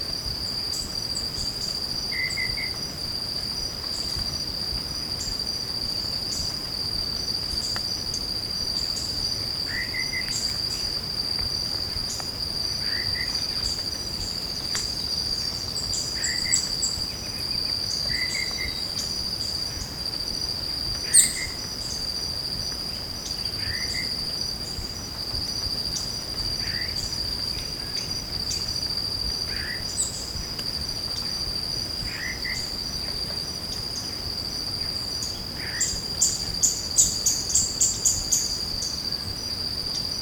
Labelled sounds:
Ochre-breasted Foliage-gleaner (Anabacerthia lichtensteini)